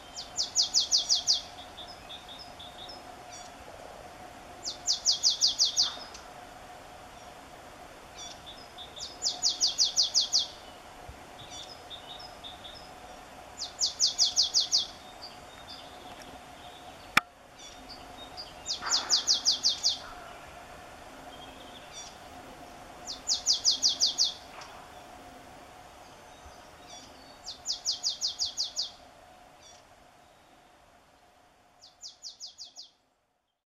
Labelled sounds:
Marsh Tit (Poecile palustris)
- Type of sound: song